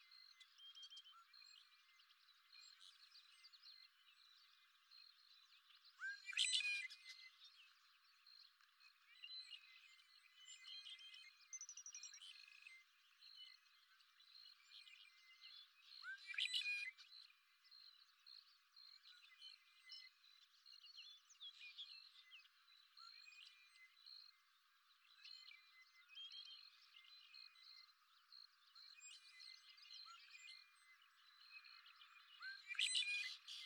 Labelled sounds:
Red-winged Blackbird (Agelaius phoeniceus)
- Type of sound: song